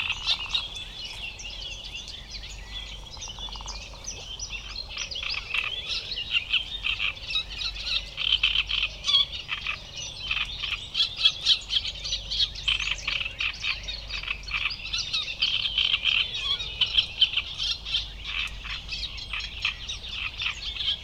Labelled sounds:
Great Reed Warbler (Acrocephalus arundinaceus)
- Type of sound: song